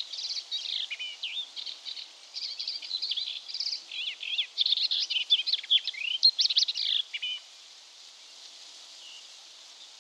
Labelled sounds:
Melodious Warbler (Hippolais polyglotta)
- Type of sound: song